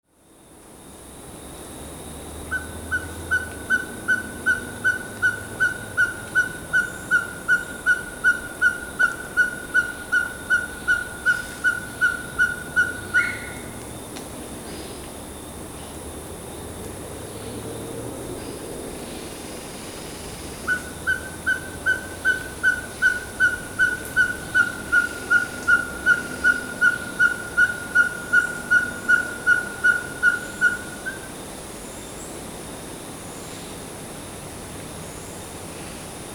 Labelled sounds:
Ferruginous Pygmy Owl (Glaucidium brasilianum)
- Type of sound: song
- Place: Parque Arqueológico Ruinas de Copán, Copán Ruinas, Copán, Honduras
- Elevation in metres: 600
- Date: 2015-08-10 16:25